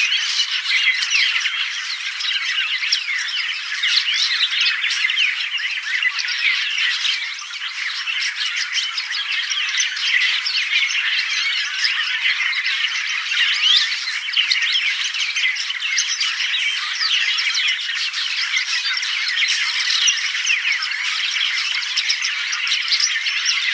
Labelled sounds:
Black-bellied Starling (Notopholia corusca)
- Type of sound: call